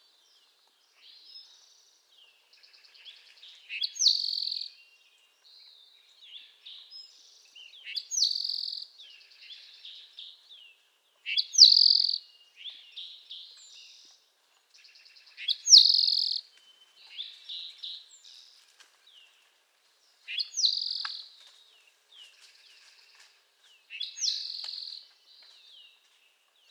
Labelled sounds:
Spotted Towhee (Pipilo maculatus)
- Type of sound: song